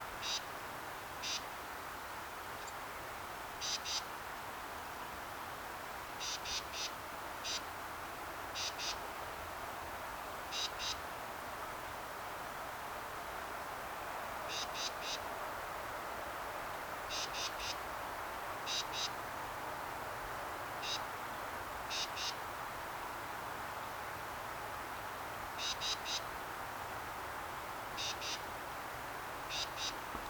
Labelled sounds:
Carolina Wren (Thryothorus ludovicianus)
- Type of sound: call
- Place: Valley Forge National Historical Park, Montgomery County, Pennsylvania, United States
- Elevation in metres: 60
- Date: 2017-01-14 15:21